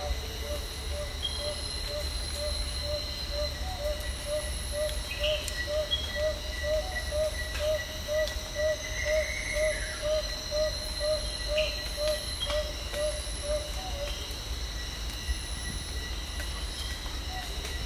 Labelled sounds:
Tawny-bellied Screech Owl (Megascops watsonii)
- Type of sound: song